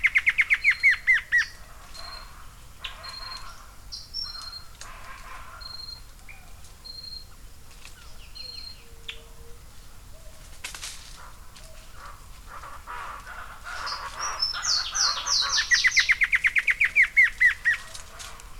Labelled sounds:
Large-billed Antwren (Herpsilochmus longirostris)
- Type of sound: song